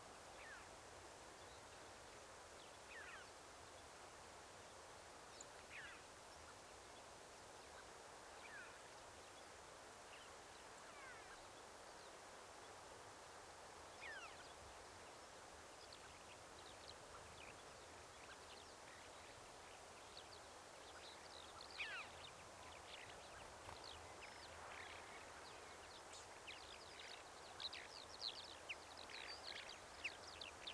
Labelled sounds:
Red-billed Chough (Pyrrhocorax pyrrhocorax)
- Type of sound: flight call